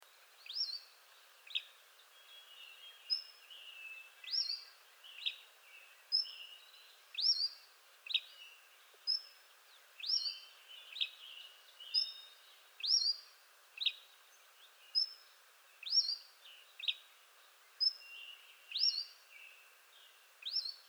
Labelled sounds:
Cordilleran Flycatcher (Empidonax occidentalis)
- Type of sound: dawn song
- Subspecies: hellmayri
- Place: West Turkey Creek, Chiricahua Mtns, Cochise County, Arizona, United States
- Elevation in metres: 1900
- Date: 2020-07-01